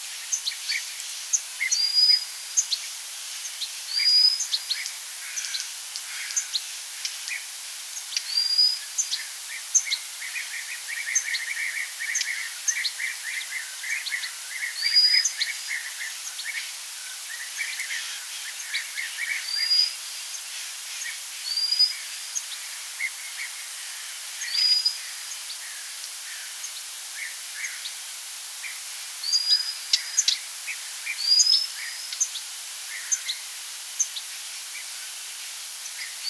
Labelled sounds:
Common Sandpiper (Actitis hypoleucos)
- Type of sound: alarm call